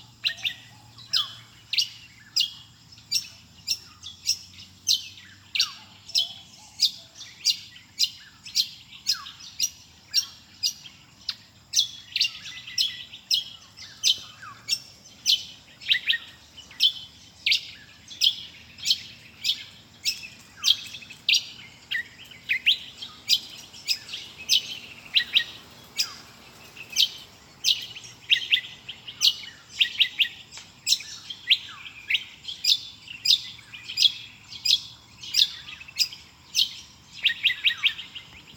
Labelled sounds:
Brown Honeyeater (Lichmera indistincta)
- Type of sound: dawn song